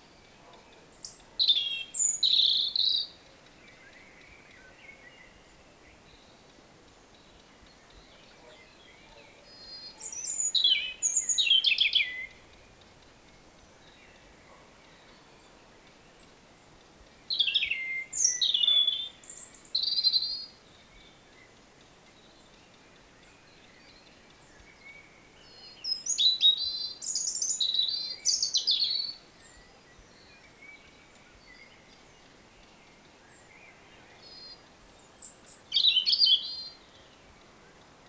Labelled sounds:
European Robin (Erithacus rubecula)
- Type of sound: song